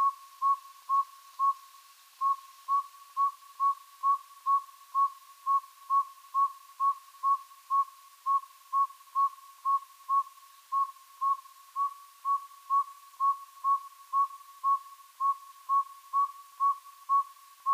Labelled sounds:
Northern Saw-whet Owl (Aegolius acadicus)